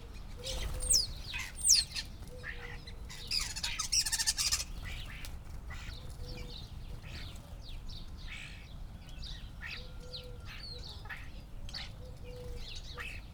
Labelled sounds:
Common Starling (Sturnus vulgaris)
- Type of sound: call